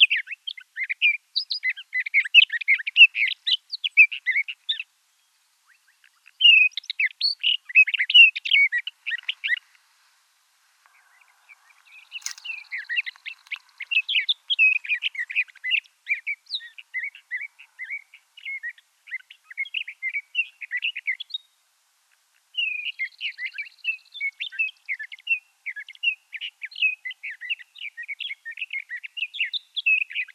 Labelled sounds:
Sage Thrasher (Oreoscoptes montanus)
- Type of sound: song